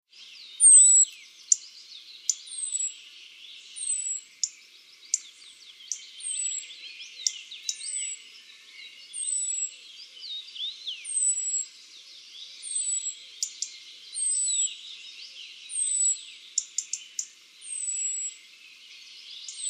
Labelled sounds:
European Robin (Erithacus rubecula)
- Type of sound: alarm call
- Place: Kråks skjutfält, Karlsborg, Västergötland, Sweden
- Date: 2008-06-08